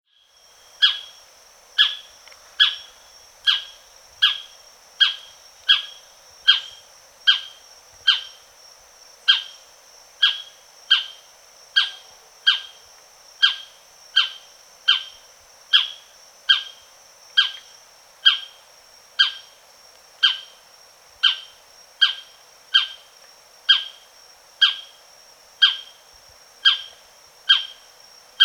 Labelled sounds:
Saffron-crested Tyrant-Manakin (Neopelma chrysocephalum)
- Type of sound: call
- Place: Allpahuayo - Mishana Reserve, Loreto, Peru
- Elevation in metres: 120
- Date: 2010-07-21 9:00